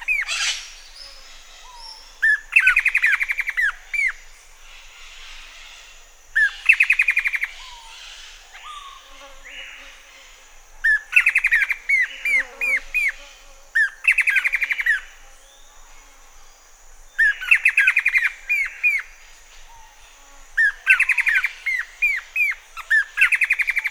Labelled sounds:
Blackish Antbird (Cercomacroides nigrescens)
- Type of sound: song